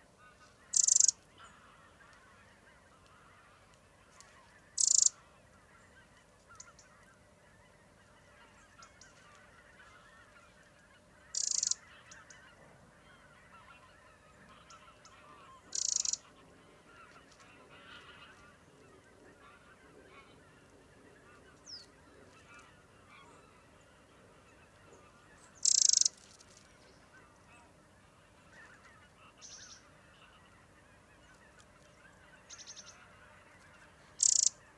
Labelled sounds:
Eurasian Wren (Troglodytes troglodytes)
- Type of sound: call